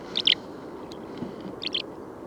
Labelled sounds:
Eurasian Skylark (Alauda arvensis)
- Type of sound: flight call
- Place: Fort-Mahon-Plage, Somme, Hauts-de-France, France
- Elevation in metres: 0
- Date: 2018-12-28 09:00